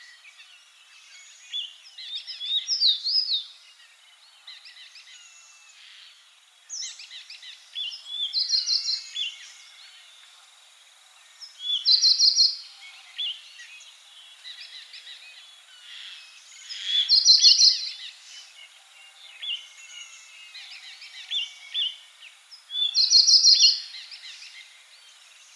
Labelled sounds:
Grey Bush Chat (Saxicola ferreus)
- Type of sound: song